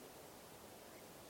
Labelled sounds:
European Nightjar (Caprimulgus europaeus)
- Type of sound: flight call, nocturnal flight call
- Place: Bidasoaldea (near Hondarribia), Gipuzkoa, Euskadi, Spain
- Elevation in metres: 10
- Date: 2021-05-05 23:30